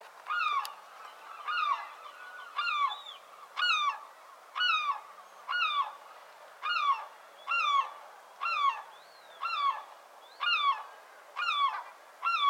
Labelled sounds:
European Herring Gull (Larus argentatus)
- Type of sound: call
- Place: Schleswig-Holstein (near Helgoland), Schleswig-Holstein, Germany
- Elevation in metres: 10
- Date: 2017-06-18 12:00
- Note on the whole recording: zwei Altvögel mit Jungen in der nähe, high pass filter